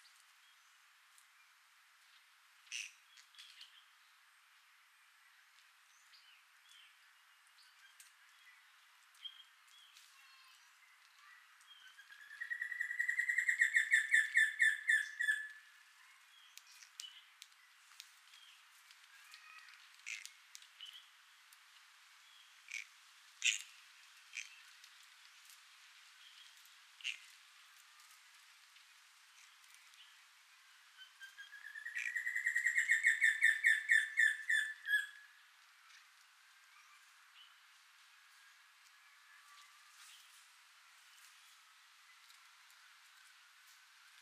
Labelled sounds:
Buff-throated Woodcreeper (Xiphorhynchus guttatus)